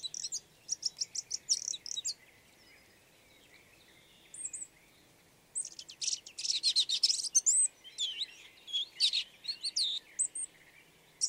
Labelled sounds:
Red-backed Shrike (Lanius collurio)